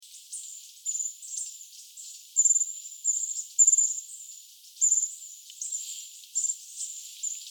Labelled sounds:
American Bushtit (Psaltriparus minimus)
- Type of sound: call, song
- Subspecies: personatus
- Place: Cerro El Pinal, Mexico
- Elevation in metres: 2900
- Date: 2016-03-02 14:00